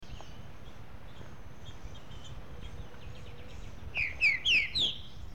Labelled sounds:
Green-winged Saltator (Saltator similis)
- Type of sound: song
- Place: Paraje María Soledad, Dpto Gral Belgrano, Misiones, Argentina
- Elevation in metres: 320